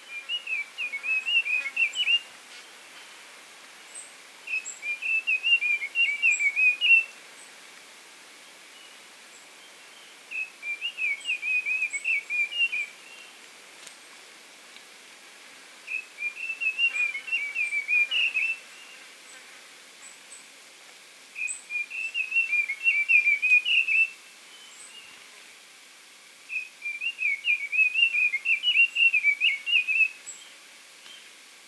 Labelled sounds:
Blue-fronted Blue Flycatcher (Cyornis hoevelli)
- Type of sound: song